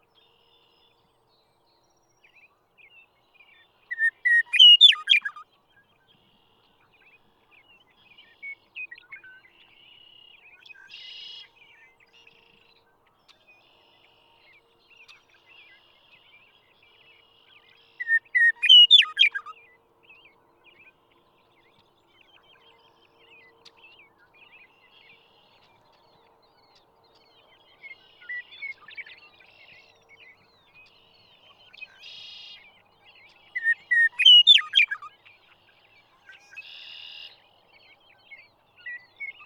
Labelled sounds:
Western Meadowlark (Sturnella neglecta)
- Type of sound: song